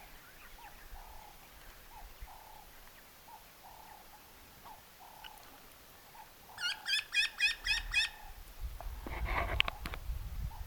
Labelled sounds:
Red-throated Wryneck (Jynx ruficollis)
- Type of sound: call